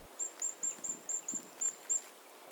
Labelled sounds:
Common Firecrest (Regulus ignicapilla)
- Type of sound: call
- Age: adult
- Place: Burravoe Rd End (near Mid Yell), Shetland Islands, Scotland, United Kingdom
- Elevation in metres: 50
- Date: 2021-02-20 14:00